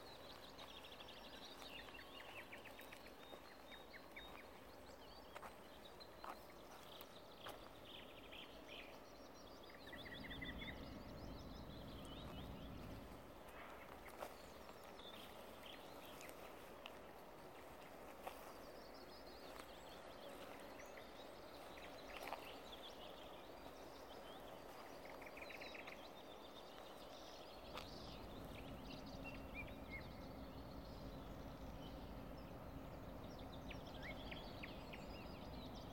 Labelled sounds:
Thrush Nightingale (Luscinia luscinia)